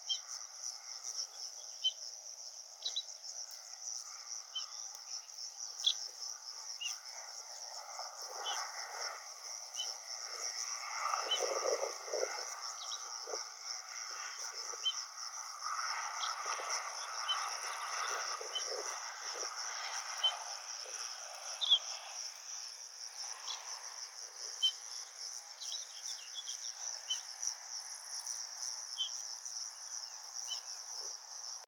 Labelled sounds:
Black-headed Bunting (Emberiza melanocephala)
- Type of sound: alarm call